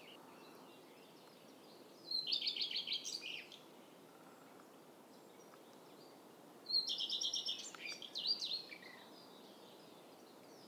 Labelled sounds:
Common Redstart (Phoenicurus phoenicurus)
- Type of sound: song